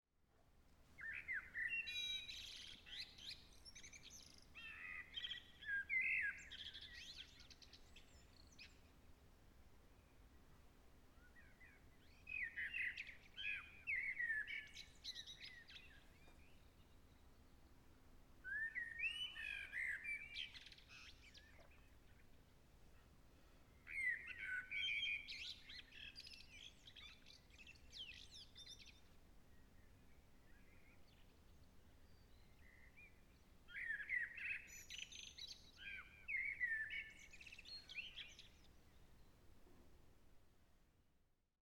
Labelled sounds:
Common Blackbird (Turdus merula)
- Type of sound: dawn song, duet, song
- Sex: male
- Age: adult
- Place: Glaisin, Ludwigslust, Mecklenburg-Vorpommern, Germany
- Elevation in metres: 30
- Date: 2023-07-08 04:15